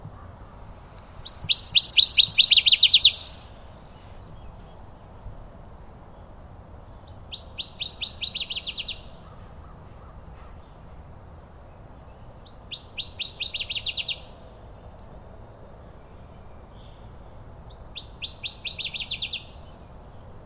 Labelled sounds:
Northern Waterthrush (Parkesia noveboracensis)
- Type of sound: song
- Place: Sacré-Coeur (near Tadoussac), La Haute-Côte-Nord Regional County Municipality, Quebec, Canada
- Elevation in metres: 280
- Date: 2019-05-25 09:00
- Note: By J.P